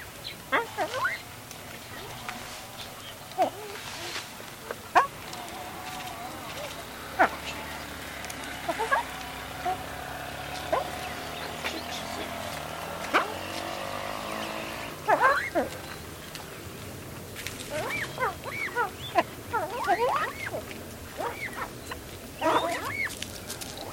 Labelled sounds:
Tibetan Eared Pheasant (Crossoptilon harmani)